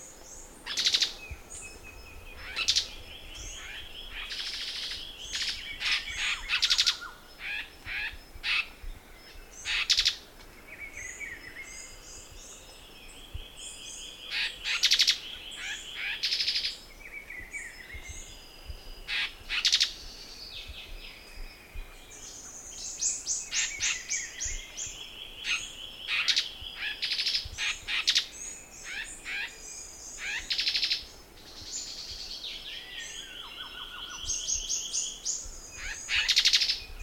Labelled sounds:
Cinereous Antshrike (Thamnomanes caesius)
- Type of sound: call
- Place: Canaã dos Carajás, State of Pará, Brazil
- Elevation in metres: 550
- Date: 2022-03-21 06:00